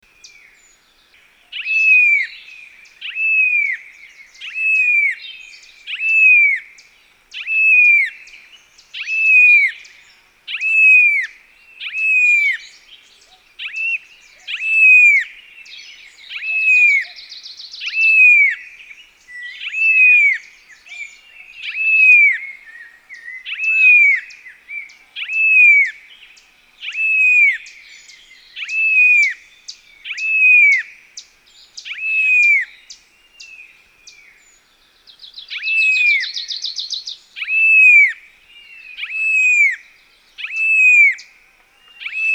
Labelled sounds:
Chestnut-sided Shrike-Vireo (Vireolanius melitophrys)
- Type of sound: song
- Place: Cerro La Bufa, San Sebastián del Oeste, Jalisco, Mexico
- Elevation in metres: 2500
- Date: 2015-05-26 08:30
- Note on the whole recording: natural vocalization; songs from a bird perched most of the way up a tall pine tree in dense pine-oak woodland on a steep slope